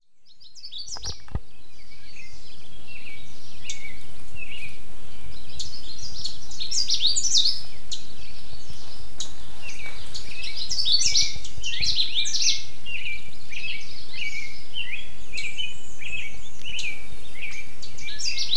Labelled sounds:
Canada Warbler (Cardellina canadensis)
- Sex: male
- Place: Afton Road, North Marsh, Canada
- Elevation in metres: 10
- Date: 2020-07-10 06:37